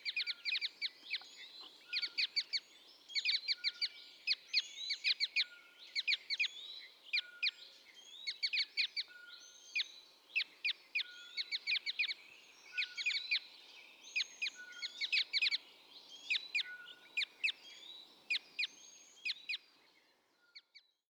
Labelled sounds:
Red Crossbill (Loxia curvirostra)